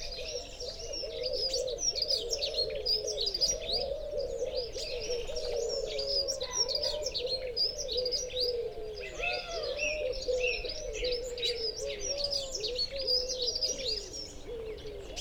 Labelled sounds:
Dunnock (Prunella modularis)